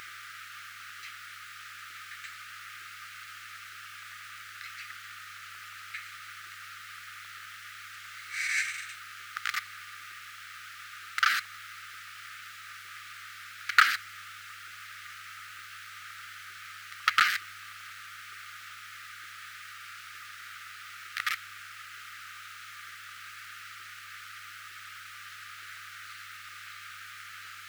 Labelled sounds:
Cyprian Plump Bush-cricket (Isophya mavromoustakisi)
- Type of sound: calling song
- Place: Lemesos, Chandria (33° 0' E, 34° 57' N), coll. K.-G. Heller, location: loc_HEL01001, Cyprus
- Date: 2001-05-13